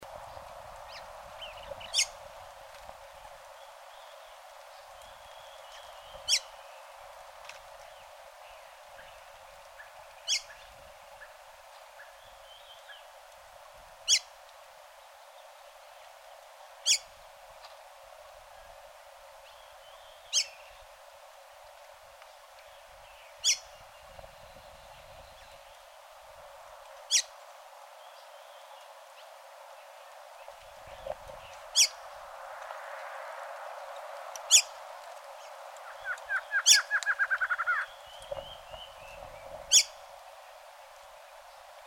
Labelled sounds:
Red-cowled Cardinal (Paroaria dominicana)
- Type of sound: call
- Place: Canudos, Bahia, Brazil
- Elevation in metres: 400
- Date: 2012-11-29 09:00